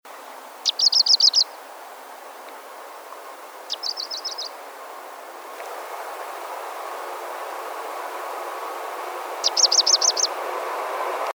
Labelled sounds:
Tickell's Leaf Warbler (Phylloscopus affinis)
- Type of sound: song
- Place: c50km SW of Ruoergai, Sichuan, China
- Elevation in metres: 3500
- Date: 2013-06-02 12:00